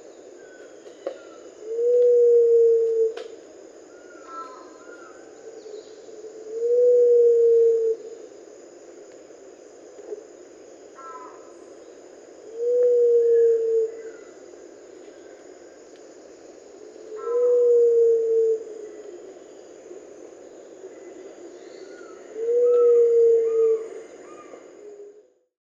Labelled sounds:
Grey-chested Dove (Leptotila cassinii)
- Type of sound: song